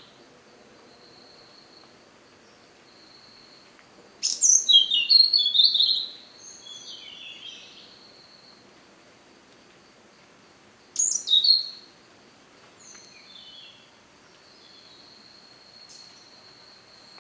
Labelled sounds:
Hainan Blue Flycatcher (Cyornis hainanus)
- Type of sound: song